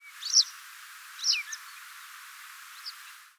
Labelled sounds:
Western Yellow Wagtail (Motacilla flava)
- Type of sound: call, flight call
- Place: Salinas da Ribeira do Almargem, Tavira, Faro, Portugal
- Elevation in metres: 0
- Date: 2021-09-01 10:28